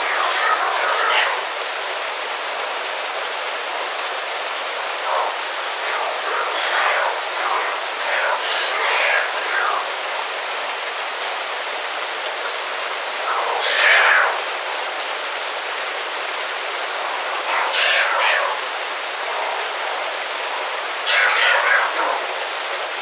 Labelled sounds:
Oilbird (Steatornis caripensis)